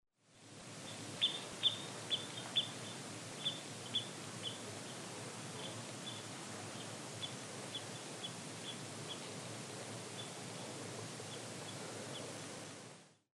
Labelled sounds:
Parrot Crossbill (Loxia pytyopsittacus)
- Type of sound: flight call
- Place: Båtfors, Uppland, Sweden
- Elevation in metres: 40
- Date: 2013-03-24 06:13
- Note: A single bird flying by